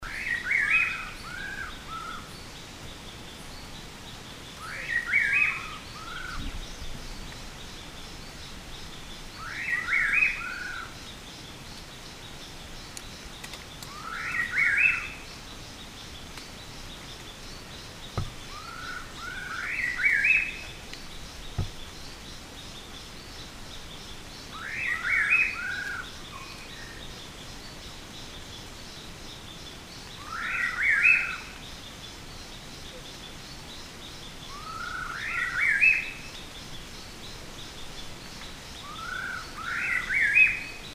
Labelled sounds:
Malayan Laughingthrush (Trochalopteron peninsulae)
- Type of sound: song
- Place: Fraser's Hill, Pahang, Malaysia
- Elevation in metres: 1200
- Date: 2011-06-11 09:00